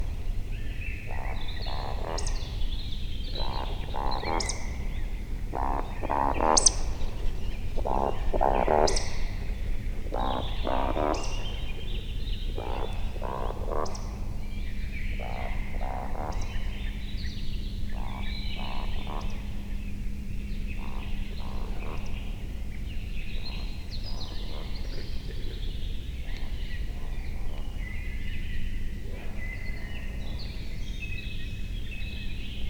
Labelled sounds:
Eurasian Woodcock (Scolopax rusticola)
- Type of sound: song
- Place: Slätakolningen, Östervåla, Uppland, Sweden
- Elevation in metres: 70
- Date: 2023-04-28 21:25